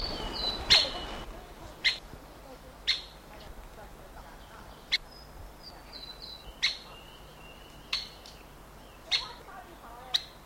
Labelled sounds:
Darjeeling Woodpecker (Dendrocopos darjellensis)
- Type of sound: call
- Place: Jiuzhaigou, China
- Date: 1999-05-25
- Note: Previously published on AVoCet as AV5050. Certainty: slightly less than 100%. ID determined by: not specifically indicated; recordist normally sees birds recorded and indicates if any question; no relevant material located. GPS: xeno-canto. narration sounds very slow